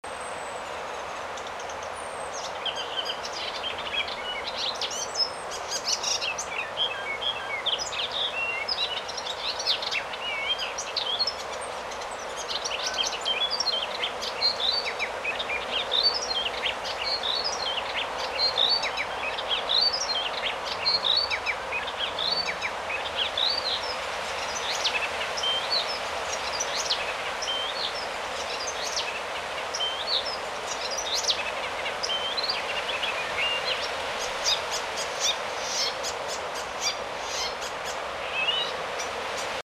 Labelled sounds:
Icterine Warbler (Hippolais icterina)
- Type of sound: song
- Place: Warszawa, Wyścigi, Poland
- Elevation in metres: 100
- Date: 2012-05-22 13:06